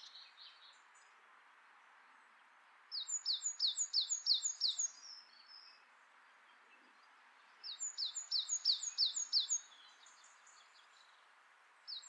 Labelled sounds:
Coal Tit (Periparus ater)
- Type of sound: song